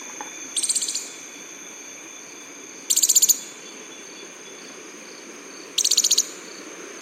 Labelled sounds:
Moluccan Woodcock (Scolopax rochussenii)
- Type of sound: song
- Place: Obi, South Halmahera Regency, North Maluku, Indonesia
- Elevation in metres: 90
- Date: 2017-07-18 19:00